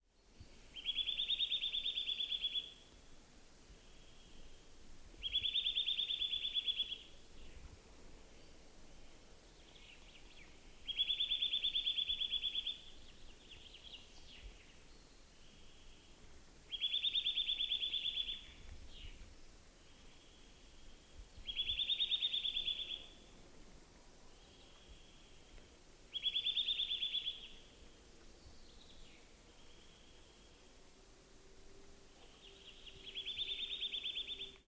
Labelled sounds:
Eurasian Nuthatch (Sitta europaea)
- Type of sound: song
- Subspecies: europaea
- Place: Meeksi Parish, Tartu maakond, Estonia
- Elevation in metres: 50
- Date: 2017-03-29 09:00